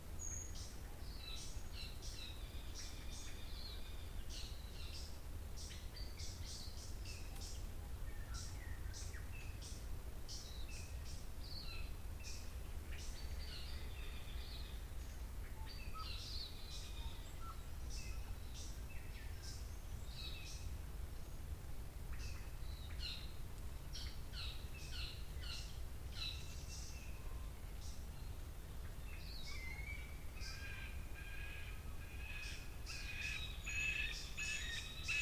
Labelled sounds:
Stitchbird (Notiomystis cincta)
- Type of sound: call
- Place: Rotokare Scenic Reserve (near Rawhitiroa), South Taranaki District, Taranaki, New Zealand
- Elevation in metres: 190
- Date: 2017-05-02 16:45